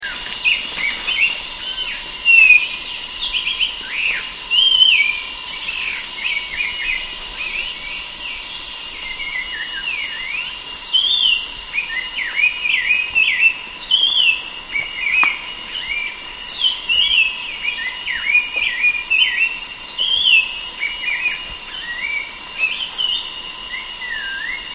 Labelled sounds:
Striated Wren-Babbler (Ptilocichla mindanensis)
- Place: PICOP, Bislig, Mindanao, Philippines
- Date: 2009-05-06 11:00